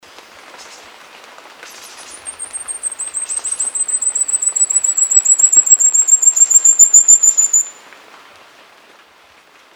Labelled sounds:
Indigo Flowerpiercer (Diglossa indigotica)
- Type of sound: song
- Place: Mashpi Road, Pichincha, Ecuador
- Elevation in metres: 1400
- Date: 2014-02-09 07:30